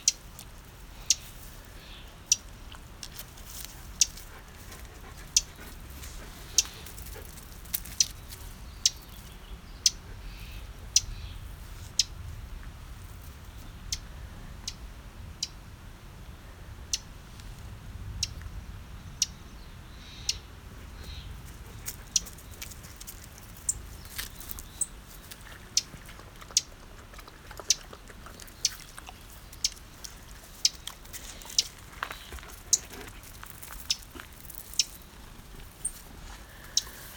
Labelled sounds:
Lincoln's Sparrow (Melospiza lincolnii)
- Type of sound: call